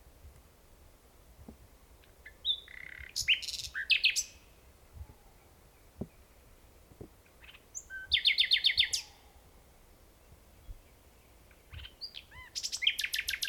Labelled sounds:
Common Nightingale (Luscinia megarhynchos)
- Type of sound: song